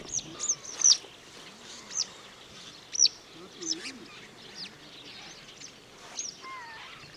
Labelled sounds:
Citrine Wagtail (Motacilla citreola)
- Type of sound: flight call
- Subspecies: citreola
- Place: Durgun, Khovd, Mongolia
- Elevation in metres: 1200
- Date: 2022-09-03 09:00